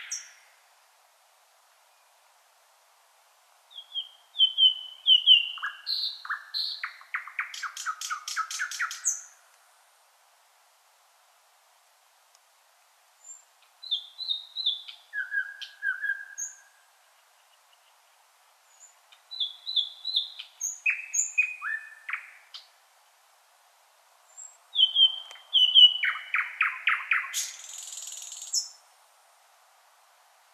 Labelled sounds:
Thrush Nightingale (Luscinia luscinia)
- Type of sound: song